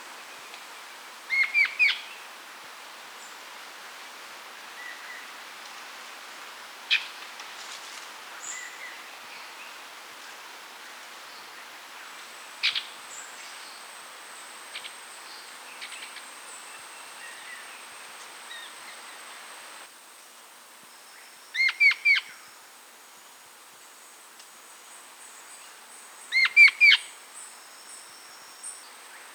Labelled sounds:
Rondonia Warbling Antbird (Hypocnemis ochrogyna)
- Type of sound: call
- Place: Rio Guaporé, Reserva Extrativista de Curralinho, Costa Marques, Rondônia, Brazil
- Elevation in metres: 145
- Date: 2001-11-29 14:45